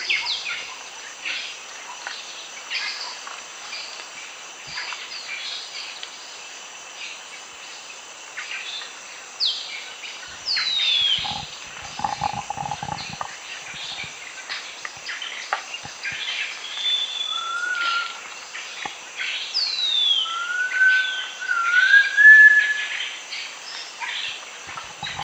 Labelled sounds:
Finsch's Rufous Thrush (Stizorhina finschi)
- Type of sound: song